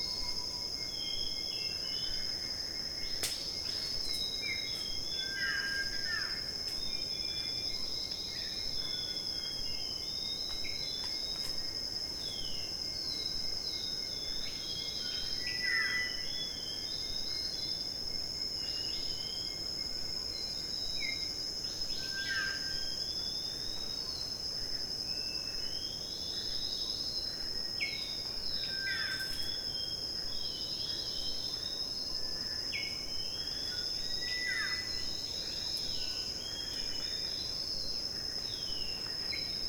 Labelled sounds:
Forest Robin (Stiphrornis erythrothorax)
- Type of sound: song